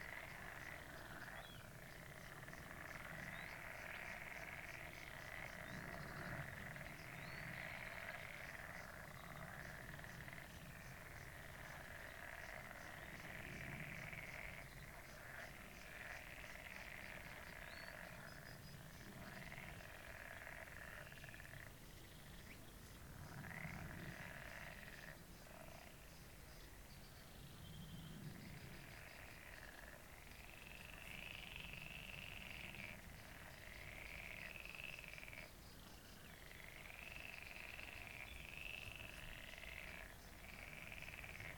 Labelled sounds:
Baillon's Crake (Zapornia pusilla)
- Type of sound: song